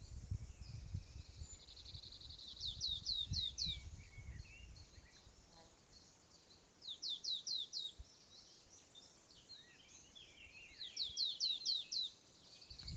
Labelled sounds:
Marsh Tit (Poecile palustris)
- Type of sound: song